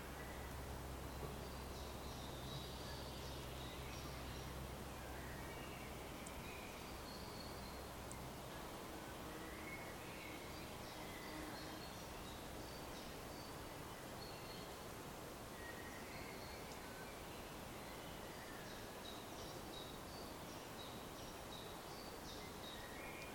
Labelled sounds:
Eurasian Blackcap (Sylvia atricapilla)